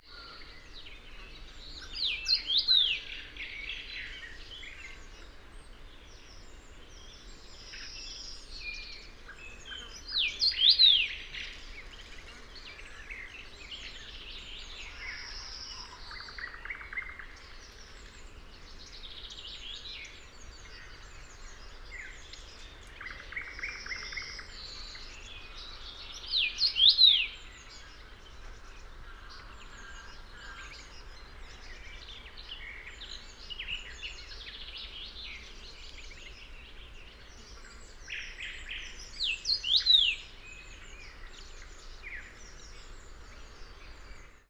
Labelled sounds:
Common Rosefinch (Carpodacus erythrinus)
- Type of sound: song
- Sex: male
- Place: Mörbylånga Municipality, Kalmar län, Sweden
- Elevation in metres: 10
- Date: 2023-05-12 12:05